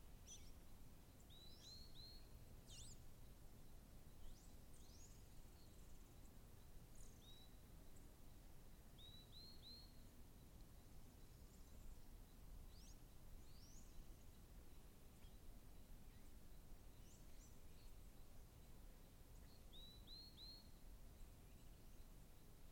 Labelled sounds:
Trinidad Euphonia (Euphonia trinitatis)
- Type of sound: song